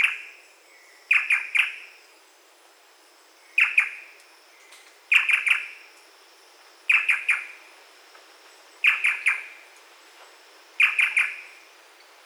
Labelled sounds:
Blue-backed Manakin (Chiroxiphia pareola)